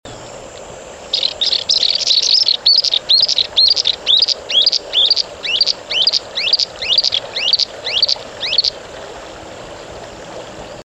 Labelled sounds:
Drab Water Tyrant (Ochthornis littoralis)
- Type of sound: song
- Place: Playón Rio Orteguaza - Vereda Canelos, Colombia
- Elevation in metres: 240
- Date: 2021-12-16 07:00